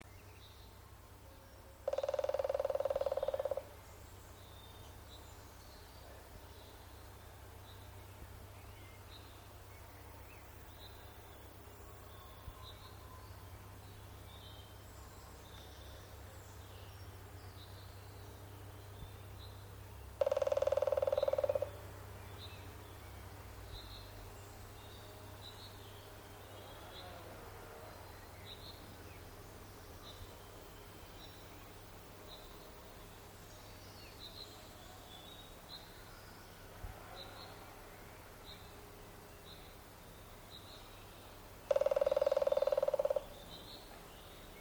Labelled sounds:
Grey-headed Woodpecker (Picus canus)
- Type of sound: drumming
- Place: Oosterbeek, Netherlands
- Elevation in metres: 30
- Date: 2003-05-15 11:00
- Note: Drumming male